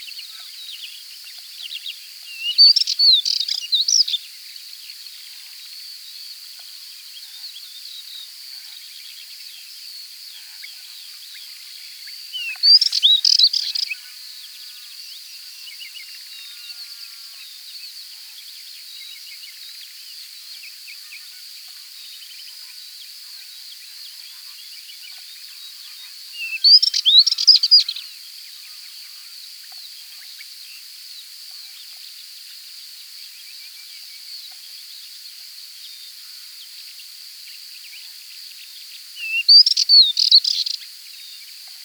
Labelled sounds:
Spectacled Warbler (Curruca conspicillata)
- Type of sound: song